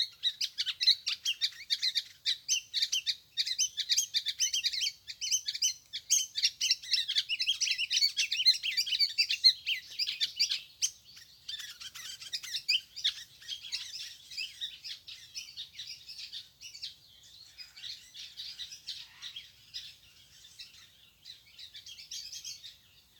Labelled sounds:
Bar-breasted Honeyeater (Ramsayornis fasciatus)
- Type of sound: song